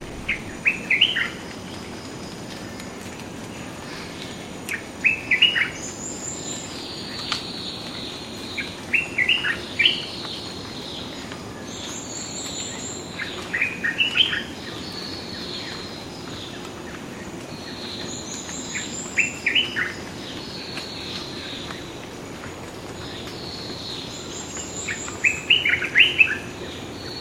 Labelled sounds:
Olive-winged Bulbul (Pycnonotus plumosus)
- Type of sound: song
- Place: Central Catchment Nature Reserve, Singapore
- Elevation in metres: 60
- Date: 2013-08-12 09:30